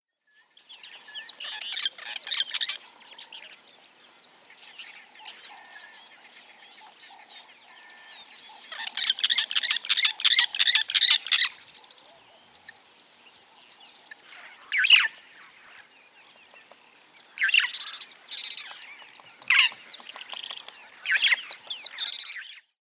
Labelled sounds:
Burchell's Starling (Lamprotornis australis)
- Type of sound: call, flight call
- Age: adult
- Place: Just N of Satara Rest Camp, Kruger National Park, Mpumalanga, South Africa
- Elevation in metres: 280
- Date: 1994-12-01 06:50
- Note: A single adult bird uttering an initial contact call (after 4.5 s, 19 s containing background sounds were removed), followed by a louder, longer duration flight call, followed by shorter contact calls; from a small tree in open savanna. Towards the end of the recording, the tapping of a Golden-tailed Woodpecker Campethera abingoni can be heard. Original analogue recording digitized; modified slightly, using high pass filtering, as well as slight amplification